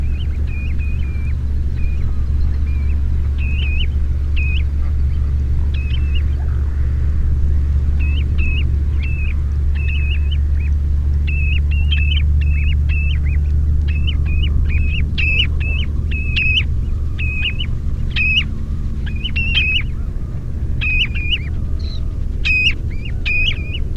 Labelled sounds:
Common Ringed Plover (Charadrius hiaticula)
- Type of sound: flight call
- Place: Ireland (near Tacumshane), Wexford, County Wexford, Ireland
- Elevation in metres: 0
- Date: 2021-09-14 09:00